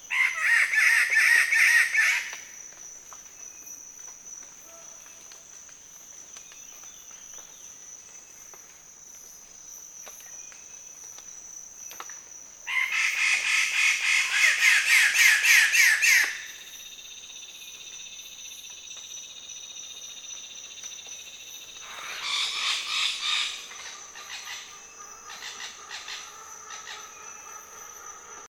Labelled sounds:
Standardwing (Semioptera wallacii)
- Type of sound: song